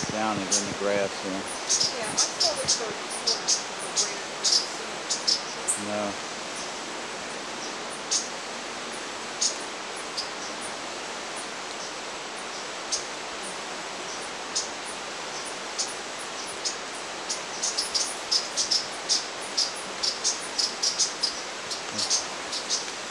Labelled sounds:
Dusky-faced Tanager (Mitrospingus cassinii)
- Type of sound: call